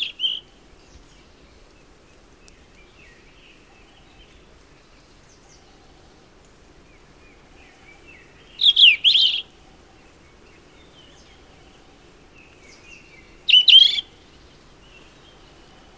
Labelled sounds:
Yellow-rumped Flycatcher (Ficedula zanthopygia)
- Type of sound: song